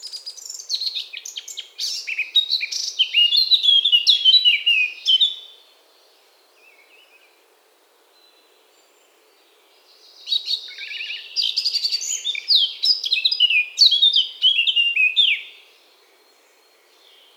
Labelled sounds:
Eurasian Blackcap (Sylvia atricapilla)
- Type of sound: song